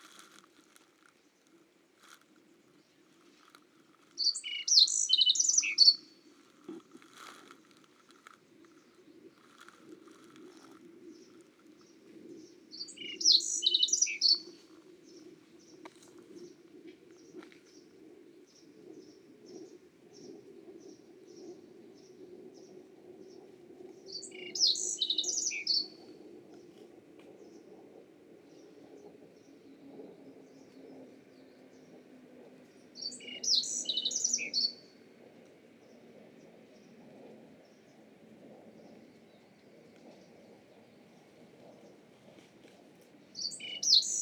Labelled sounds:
Black-faced Bunting (Emberiza spodocephala)
- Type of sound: song